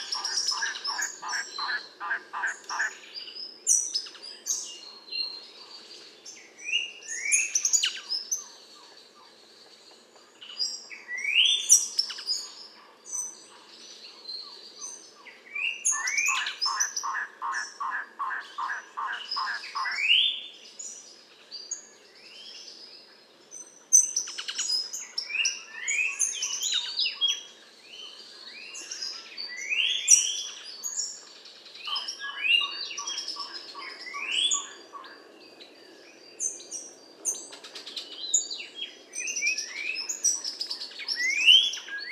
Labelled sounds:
Cinnamon-bellied Saltator (Saltator grandis)
- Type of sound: duet